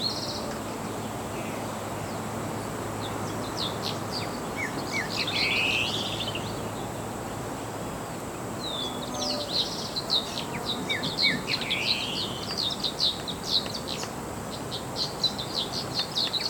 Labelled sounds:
Blue-grey Saltator (Saltator coerulescens)